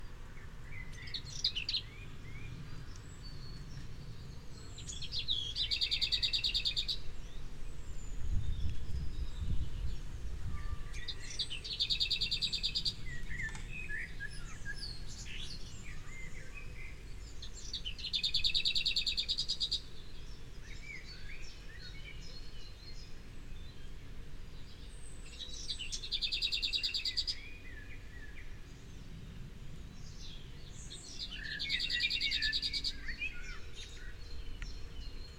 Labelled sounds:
Lesser Whitethroat (Curruca curruca)
- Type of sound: song
- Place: Asselkouter - Munte, Belgium
- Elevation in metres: 40
- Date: 2017-05-25 11:21